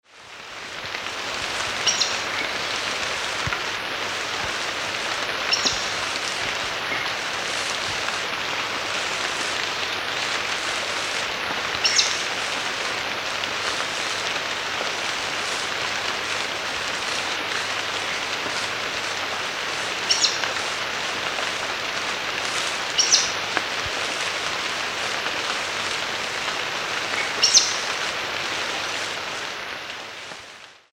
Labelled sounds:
Pale-mandibled Aracari (Pteroglossus erythropygius)
- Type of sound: call
- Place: Pichincha: Río Guaycuyacu, Ecuador
- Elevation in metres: 600
- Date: 2002-07-23 6:30